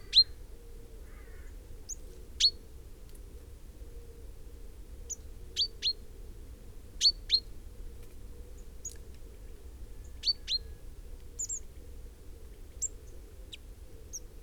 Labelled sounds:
Great Tit (Parus major)
- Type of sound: call